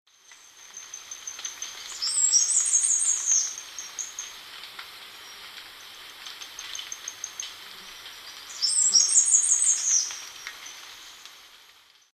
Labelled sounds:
Mountain Wren (Troglodytes solstitialis)
- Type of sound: song
- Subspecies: solstitialis
- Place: Esmeraldas: El Cristal Alto, Río Pachamama valley, Ecuador
- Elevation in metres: 1250